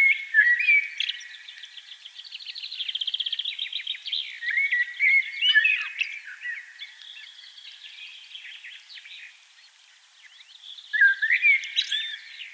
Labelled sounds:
Common Blackbird (Turdus merula)
- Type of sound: song